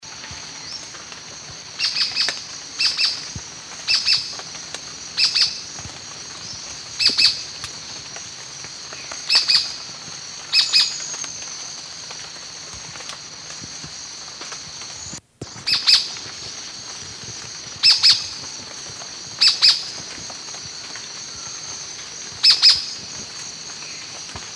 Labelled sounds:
Rusty-belted Tapaculo (Liosceles thoracicus)
- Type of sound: alarm call
- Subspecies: erithacus
- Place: Orellana: 'Maxus' road km 37 (27 km SSE Pompeya), Ecuador
- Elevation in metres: 250
- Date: 1994-07-04 06:30